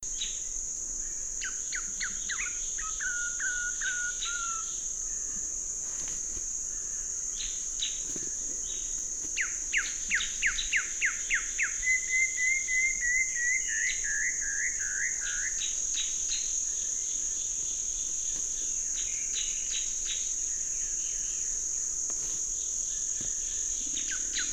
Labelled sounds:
Yellow-eyed Bristlebill (Bleda ugandae)
- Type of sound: call, song
- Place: Semliki National Park, Bughendera, Bundibugyo, Western Region, Uganda
- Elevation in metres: 700
- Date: 2020-03-12 11:30